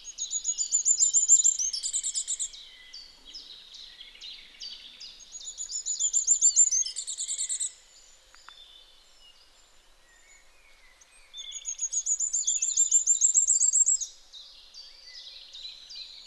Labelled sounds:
Common Firecrest (Regulus ignicapilla)
- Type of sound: song